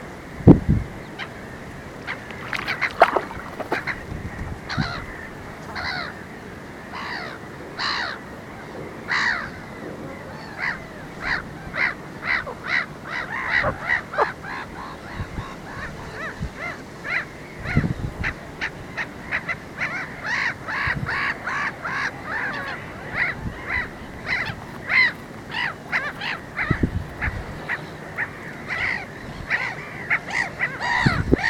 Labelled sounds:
Black-headed Gull (Chroicocephalus ridibundus)
- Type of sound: call